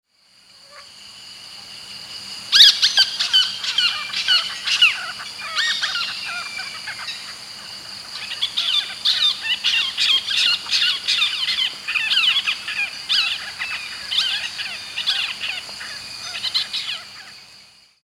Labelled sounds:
Spotted Owlet (Athene brama)
- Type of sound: call
- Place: Kaeng Krachan, Thailand
- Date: 2005-01-22